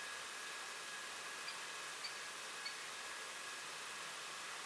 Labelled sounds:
Little Grebe (Tachybaptus ruficollis)
- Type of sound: nocturnal flight call
- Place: Plaça Vila VNG - Catalunya, Spain
- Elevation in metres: 20
- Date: 2021-04-04 01:25